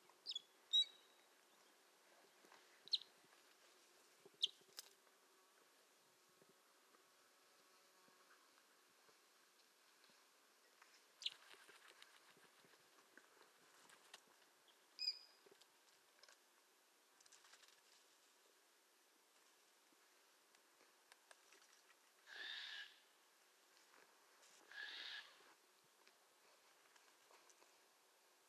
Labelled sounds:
Steller's Jay (Cyanocitta stelleri)
- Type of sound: call